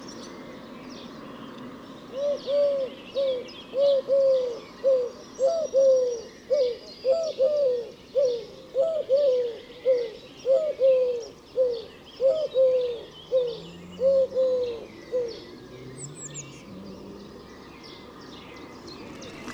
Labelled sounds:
Eurasian Collared Dove (Streptopelia decaocto)
- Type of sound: song
- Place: Arrondissement de Bernay (near Saint-Sulpice-de-Grimbouville), Eure, Normandie, France
- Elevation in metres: 20
- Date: 2022-05-16 19:08